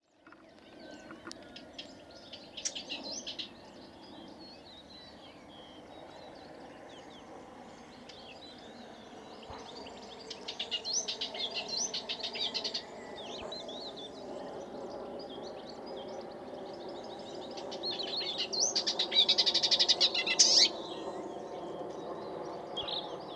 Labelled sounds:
Western Olivaceous Warbler (Iduna opaca)
- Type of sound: song
- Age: adult
- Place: Bajo Guadalquivir (near Utrera), Sevilla, Andalucía, Spain
- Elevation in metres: 20
- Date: 2023-06-15 09:00